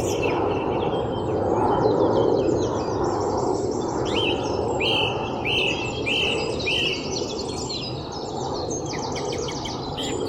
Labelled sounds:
Song Thrush (Turdus philomelos)
- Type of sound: song